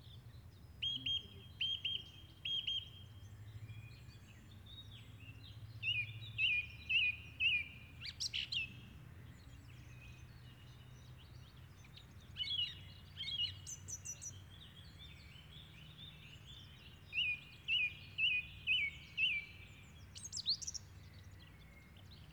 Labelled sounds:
Song Thrush (Turdus philomelos)
- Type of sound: song